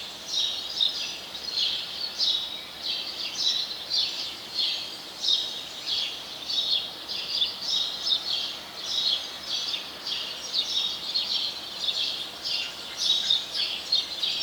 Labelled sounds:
House Sparrow (Passer domesticus)
- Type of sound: call